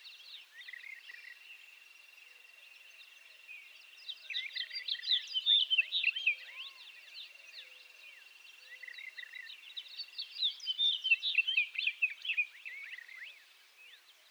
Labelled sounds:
House Finch (Haemorhous mexicanus)